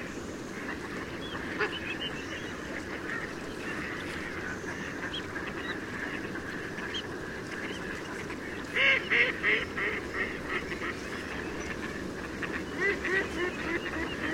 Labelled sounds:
Mallard (Anas platyrhynchos)
- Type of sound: call